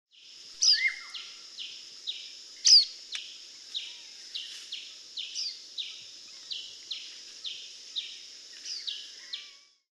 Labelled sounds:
Wood Pipit (Anthus nyassae)
- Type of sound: call
- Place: Kabompo gorge, North-Western province, Zambia
- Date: 2019-09-17 08:00